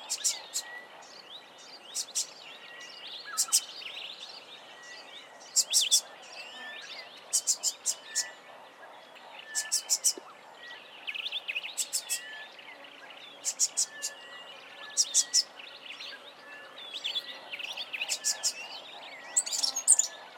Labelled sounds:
Southern Double-collared Sunbird (Cinnyris chalybeus)
- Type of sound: song